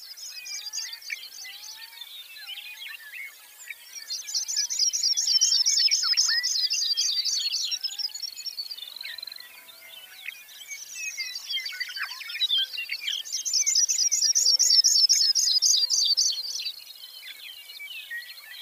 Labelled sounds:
Sprague's Pipit (Anthus spragueii)
- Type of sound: flight song